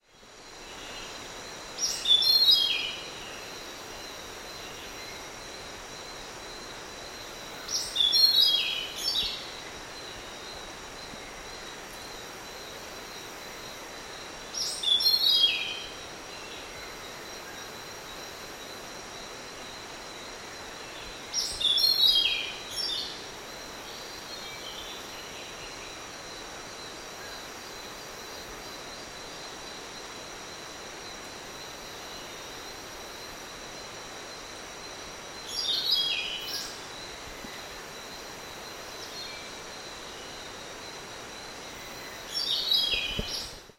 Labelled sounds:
Black-headed Nightingale-Thrush (Catharus mexicanus)
- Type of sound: song
- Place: Arenal Observatory Lodge, Fortuna, Costa Rica
- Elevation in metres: 750
- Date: 2015-07-16 07:30